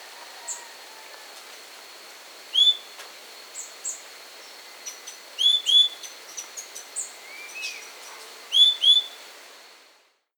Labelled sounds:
Velvet-fronted Euphonia (Euphonia concinna)
- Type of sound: call